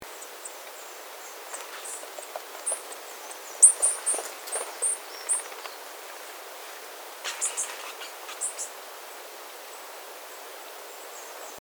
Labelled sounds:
Lacrimose Mountain Tanager (Anisognathus lacrymosus)
- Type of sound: call
- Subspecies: caerulescens
- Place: Reserva Tapichalaca, Valladolid, Zamora-Chinchipe, Ecuador
- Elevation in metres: 2500
- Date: 2007-12-28 14:40